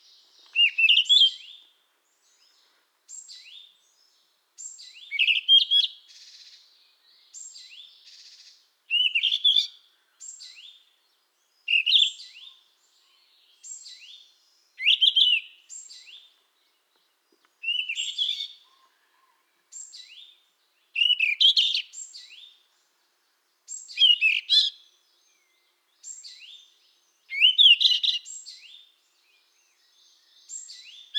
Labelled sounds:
Yellow-rumped Flycatcher (Ficedula zanthopygia)
- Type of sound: song
- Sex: male
- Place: nr Xiaolongmen Nat Forest Park, Beijing, Beijing Shi, China
- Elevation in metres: 1100
- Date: 2010-06-11 06:00
- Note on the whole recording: Deciduous woodland with scattered conifers. 12dB HP 1kHz